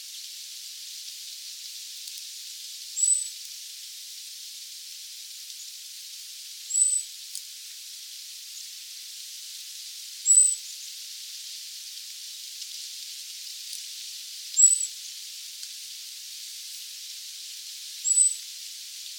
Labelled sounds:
Common Blackbird (Turdus merula)
- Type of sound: call